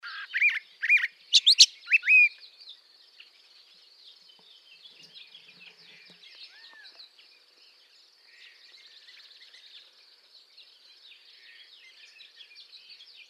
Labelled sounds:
Curve-billed Thrasher (Toxostoma curvirostre)
- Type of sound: song
- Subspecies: celsum
- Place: Portal, Arizona, United States
- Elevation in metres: 1400
- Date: 2014-07-06 04:57